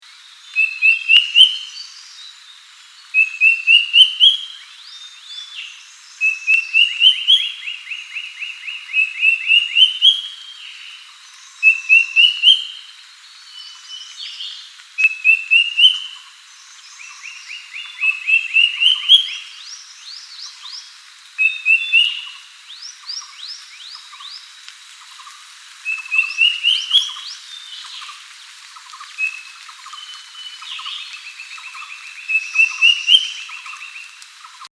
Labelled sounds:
Square-tailed Drongo-Cuckoo (Surniculus lugubris)
- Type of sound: song
- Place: Dalat, Vietnam